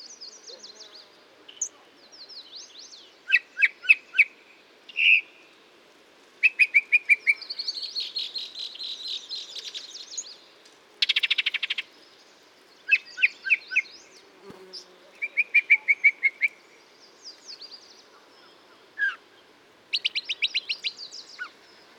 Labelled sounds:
Yellow-breasted Chat (Icteria virens)
- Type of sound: song